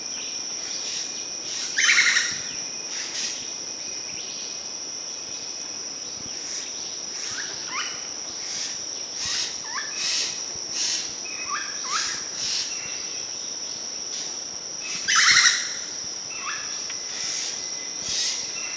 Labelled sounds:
Great Slaty Woodpecker (Mulleripicus pulverulentus)
- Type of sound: call
- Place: Pasoh Forest Reserve, Negeri Sembilan, Malaysia
- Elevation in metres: 90
- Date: 1984-08-07 12:20
- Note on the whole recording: At least 4 birds high up in trees of old primary forest patch. Includes rasping sound